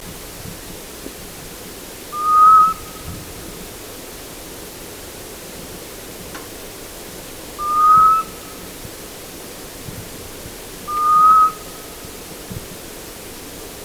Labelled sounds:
Northern Saw-whet Owl (Aegolius acadicus)
- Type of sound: song
- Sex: male
- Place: Buckhorn Campground, San Gabriel Mountains, Los Angeles County, California, United States
- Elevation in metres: 2000
- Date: 2017-06-07 00:56
- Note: Recorded on a north-facing slope with an open forest of Jeffrey pine, sugar pine, white fir, and incense cedar. There are also white alders and canyon live oaks in the area. The bird was perched in a Jeffrey pine at a range of about 30-40 meters. Equipment: Sony PCM-M10 recorder, Sennheiser ME62 microphone, and a Telinga 22 inch parabola. Edits to the file: trimmed and normalized to -3 dB